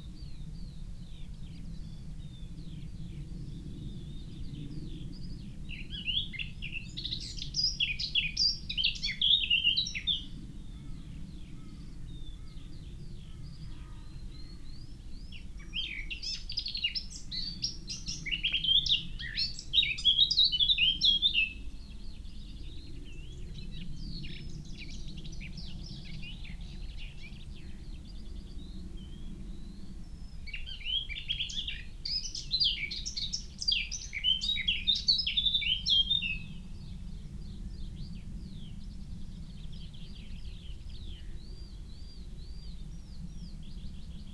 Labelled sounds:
Eurasian Blackcap (Sylvia atricapilla)
- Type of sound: song